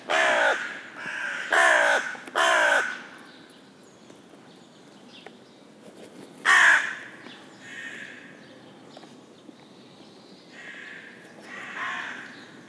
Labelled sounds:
Hooded Crow (Corvus cornix)
- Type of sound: call
- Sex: male
- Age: adult
- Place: Berlin-Kreuzberg, Mariannenplatz, Germany
- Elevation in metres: 40
- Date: 2023-05-29 06:52
- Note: A Hooded crow (Corvus cornix) calls to other crows. Urban enviroment with maple, poplar, basswood and plane trees, and also some bushes and lawns. Zoom F2 & Zoom LMF-2. Gain 14 dB; NR: 0 dB; HPF: Yes, 200 Hz @ 24 dB / octave; LPF: No. 14° C, no wind, fair sky